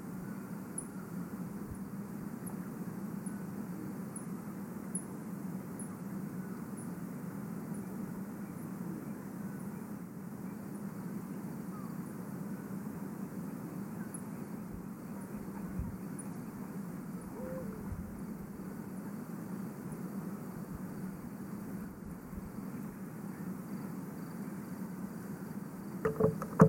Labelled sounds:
Eurasian Eagle-Owl (Bubo bubo)